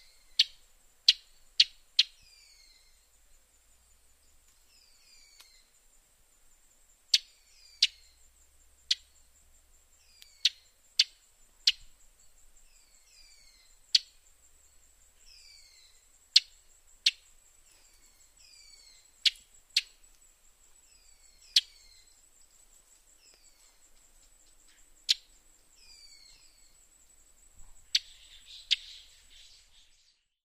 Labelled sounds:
Long-billed Bernieria (Bernieria madagascariensis)
- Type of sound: call